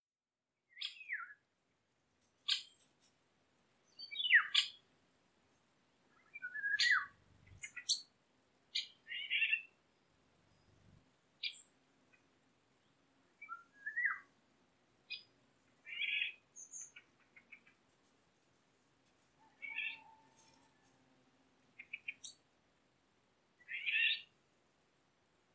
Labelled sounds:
Eurasian Golden Oriole (Oriolus oriolus)
- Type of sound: call, duet, song
- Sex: female, male
- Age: adult
- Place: Saint-Arailles, Gers, Occitanie, France
- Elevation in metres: 170
- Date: 2020-08-10 08:30